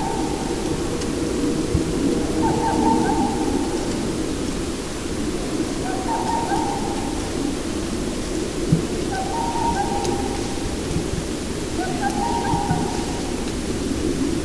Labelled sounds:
Boreal Owl (Aegolius funereus)
- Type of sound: song